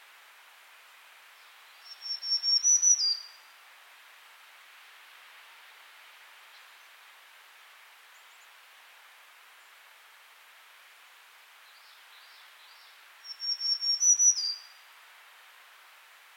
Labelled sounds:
Black-throated Green Warbler (Setophaga virens)
- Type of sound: song